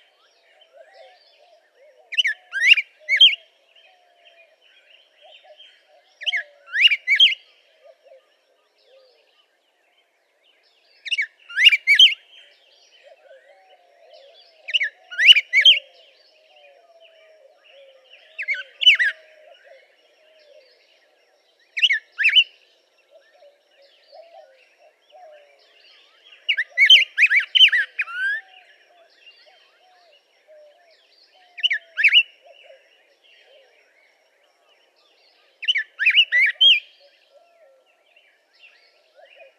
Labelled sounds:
Yellow Grosbeak (Pheucticus chrysopeplus)
- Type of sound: song